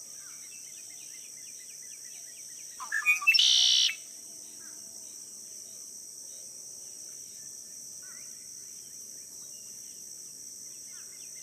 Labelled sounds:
Red-winged Blackbird (Agelaius phoeniceus)